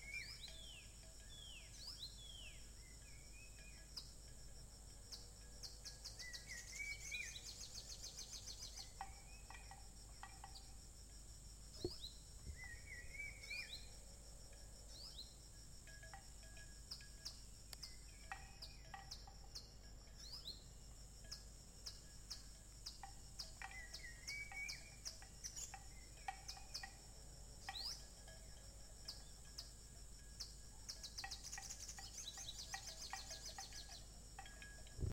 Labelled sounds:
Olive-backed Sunbird (Cinnyris jugularis)
- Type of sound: call